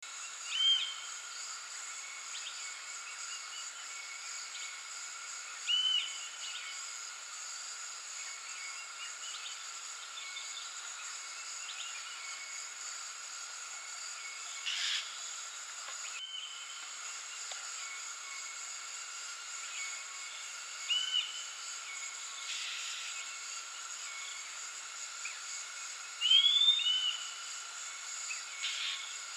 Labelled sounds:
Black-thighed Falconet (Microhierax fringillarius)
- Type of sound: call
- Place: Bumbun Cegar Anjing, Taman Negara, Jerantut, Pahang, Malaysia
- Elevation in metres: 90
- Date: 2005-02-23 19:18